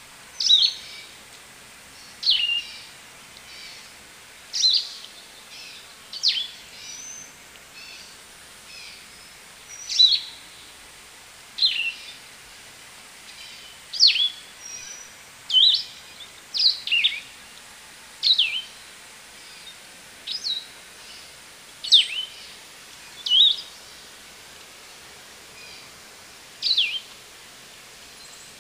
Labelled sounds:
Blue-headed Vireo (Vireo solitarius)
- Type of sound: song